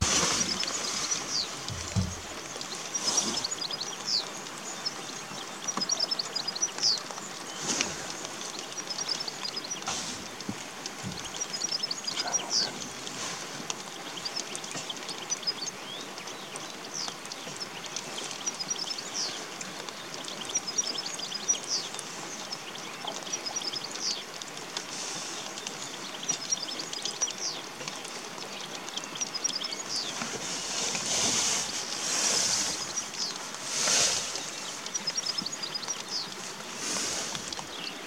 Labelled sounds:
European Goldfinch (Carduelis carduelis)
- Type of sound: song
- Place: Seixo de Ansiães, Carrazeda de Ansiães, Bragança, Portugal
- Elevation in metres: 160
- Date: 2019-04-07 16:00
- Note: amplified to -3db vineyard bird not seen